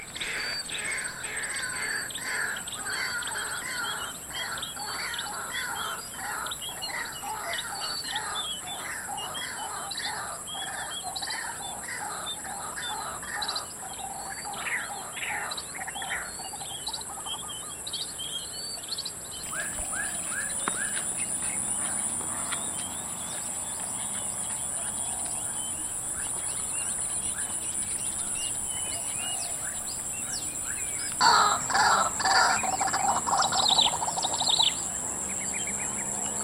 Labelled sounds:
White-breasted Waterhen (Amaurornis phoenicurus)
- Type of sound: call
- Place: Penampang Rice Paddies, Penampang, Sabah, Malaysia
- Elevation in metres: 10
- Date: 2013-08-13 16:00
- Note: Hidden in the marshy areas along the edge of the paddis. Plenty of frogs in here too